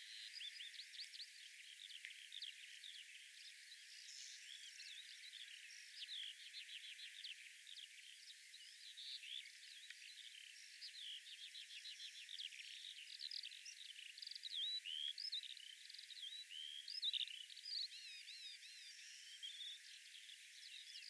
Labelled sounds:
Eurasian Skylark (Alauda arvensis)